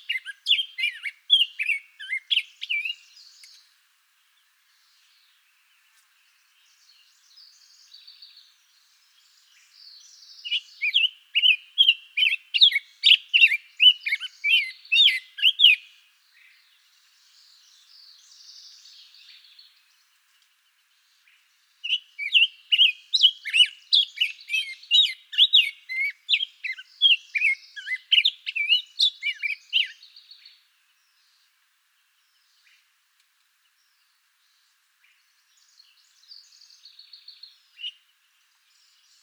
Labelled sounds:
Black-headed Grosbeak (Pheucticus melanocephalus)
- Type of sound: song